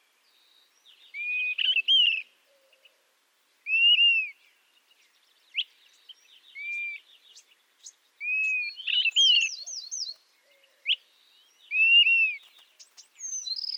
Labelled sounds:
Dusky-capped Flycatcher (Myiarchus tuberculifer)
- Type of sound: dawn song